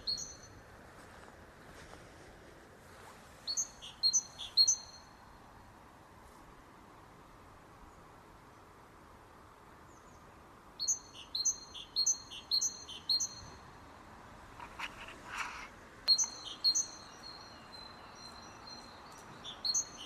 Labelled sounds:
Great Tit (Parus major)
- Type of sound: song